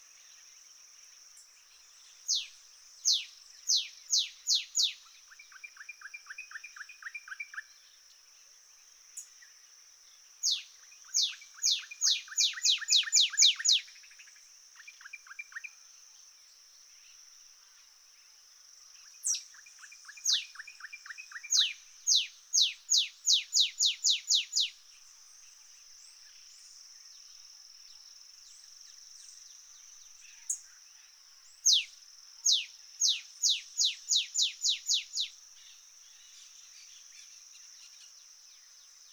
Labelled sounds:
Olive Sparrow (Arremonops rufivirgatus)
- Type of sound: song
- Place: Benito Juarez Park (near San Pedro Huamelula), San Pedro Huamelula, Oaxaca, Mexico
- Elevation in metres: 80
- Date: 2013-07-31 14:56